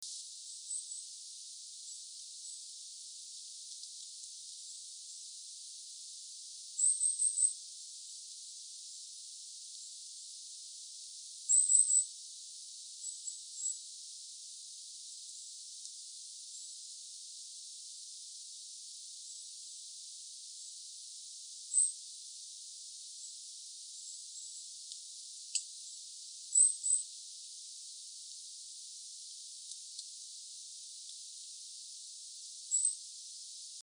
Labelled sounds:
Goldcrest (Regulus regulus)
- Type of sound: call
- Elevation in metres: 500
- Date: 2016-10-28 09:30